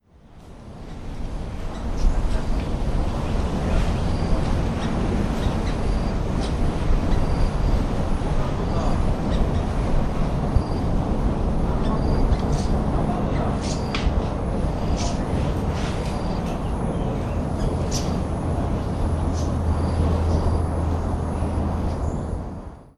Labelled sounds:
Streaked Bulbul (Ixos malaccensis)
- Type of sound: call
- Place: Dairy Farm Nature Park, Singapore
- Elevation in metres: 50
- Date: 2014-12-30 13:00